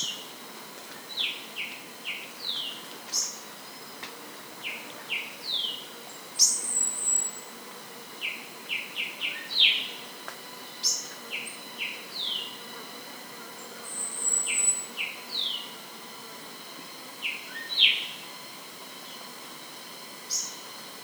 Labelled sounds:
Sulawesi Bush Warbler (Locustella castanea)